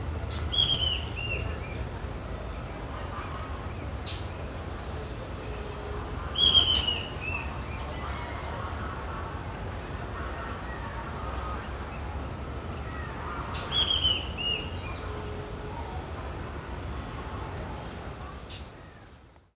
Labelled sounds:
Scaled Woodcreeper (Lepidocolaptes squamatus)
- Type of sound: song